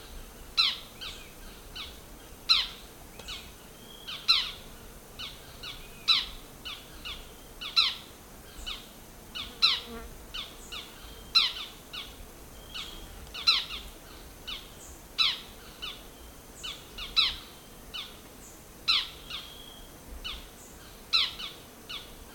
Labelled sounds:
Saffron-crested Tyrant-Manakin (Neopelma chrysocephalum)